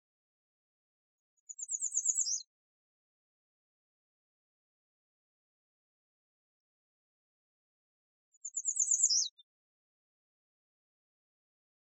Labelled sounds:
American Redstart (Setophaga ruticilla)
- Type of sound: song
- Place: Cold Lake, Alberta, Canada
- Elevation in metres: 550
- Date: 2013-06-04 07:53